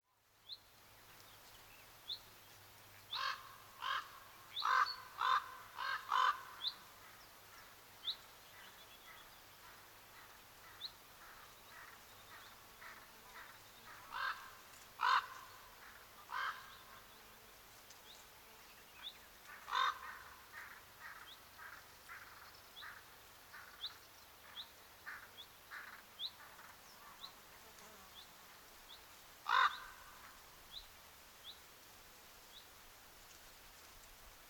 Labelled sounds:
Northern Raven (Corvus corax)
- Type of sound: flight call
- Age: adult
- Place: Skåraviken, Nyköping Municipality, Södermanlands län, Sweden
- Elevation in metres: 20
- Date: 2022-06-07
- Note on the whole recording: Grabado en un bosquete en zona abierta cerca de una gran laguna